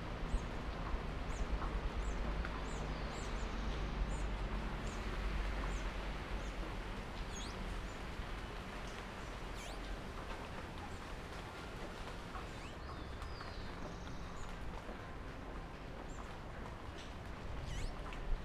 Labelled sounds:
Blue-grey Tanager (Thraupis episcopus)
- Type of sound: song